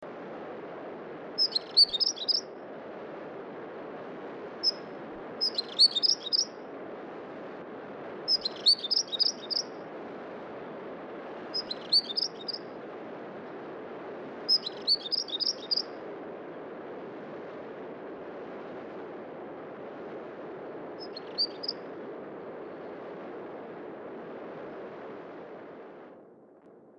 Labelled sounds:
Dunnock (Prunella modularis)
- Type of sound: aberrant, song
- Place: Potters Bar, Herts, United Kingdom
- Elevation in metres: 100
- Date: 1979-03-21
- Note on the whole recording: this paired male also sang a 'normal' song